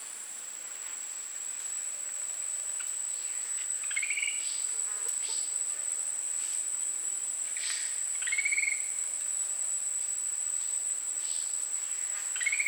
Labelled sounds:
Zimmer's Tody-Tyrant (Hemitriccus minimus)
- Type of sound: song